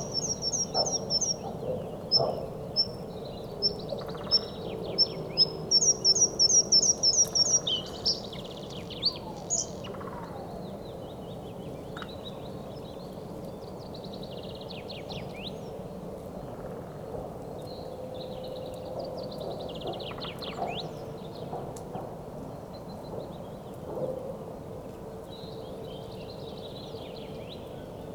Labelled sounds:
Bluethroat (Luscinia svecica)
- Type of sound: song